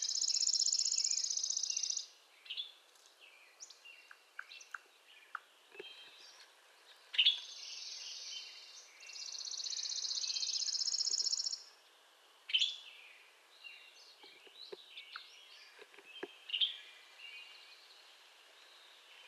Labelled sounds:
Chipping Sparrow (Spizella passerina)
- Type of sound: song